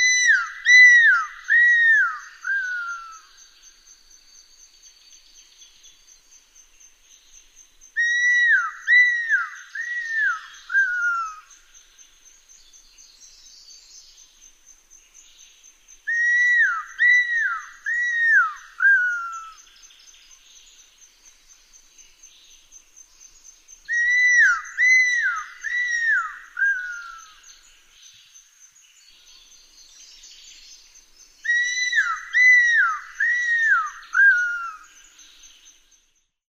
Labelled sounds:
Cuckoo Roller (Leptosomus discolor)
- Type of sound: song